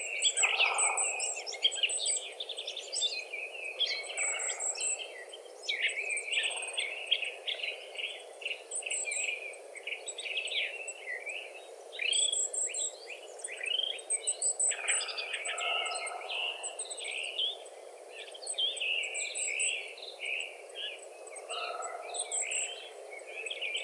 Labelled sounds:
Goldcrest (Regulus regulus)
- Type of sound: call